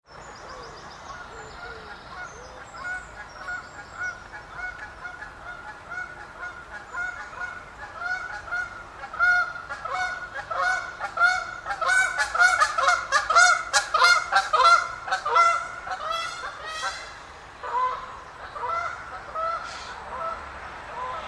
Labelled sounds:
Canada Goose (Branta canadensis)
- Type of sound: flight call
- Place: Genneper Parken, Eindhoven, Noord-Brabant, Netherlands
- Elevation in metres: 20
- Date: 2019-04-17 17:29